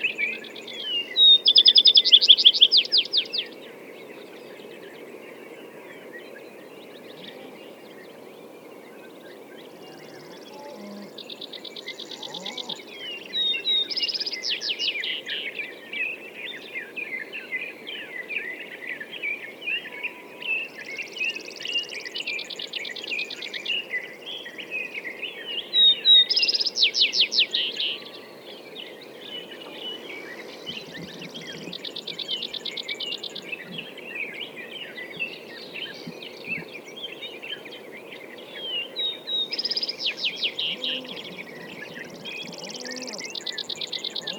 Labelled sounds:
Vesper Sparrow (Pooecetes gramineus)
- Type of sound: song